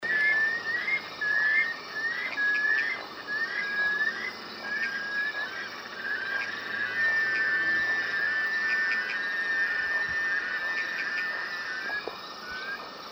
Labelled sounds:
Uniform Crake (Amaurolimnas concolor)
- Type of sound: song
- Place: Reserva Ecológica de Guapiaçu, RJ, Brazil
- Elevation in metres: 50
- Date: 2010-08-23 17:45